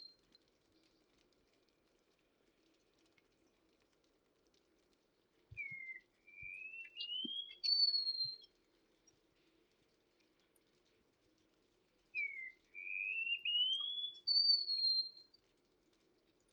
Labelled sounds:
Wallcreeper (Tichodroma muraria)
- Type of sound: song